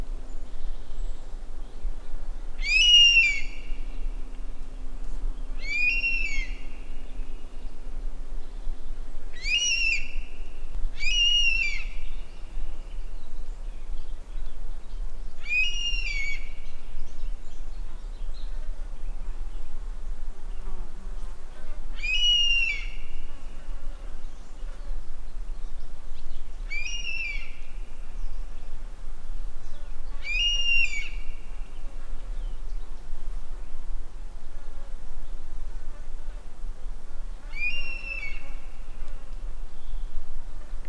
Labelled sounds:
European Honey Buzzard (Pernis apivorus)
- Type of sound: alarm call
- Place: Gmina Krynki (near Krynki), Sokółka County, Podlaskie Voivodeship, Poland
- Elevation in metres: 140
- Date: 2014-08-08 13:00